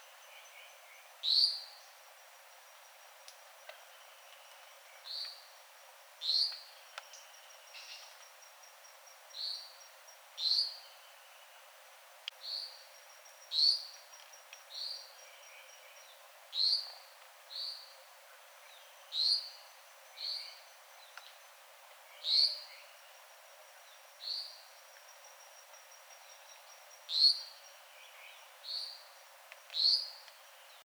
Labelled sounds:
Yellow-olive Flatbill (Tolmomyias sulphurescens)
- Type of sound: song